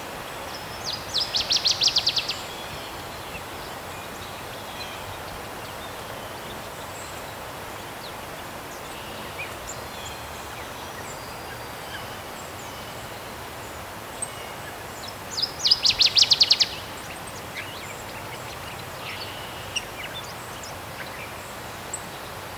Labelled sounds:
Northern Waterthrush (Parkesia noveboracensis)
- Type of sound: song